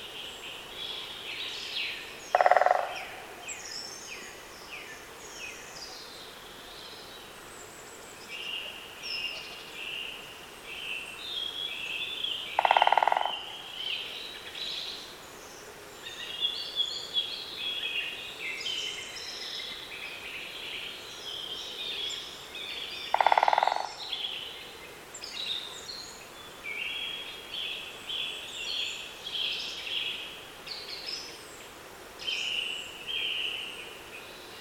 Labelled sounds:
Great Spotted Woodpecker (Dendrocopos major)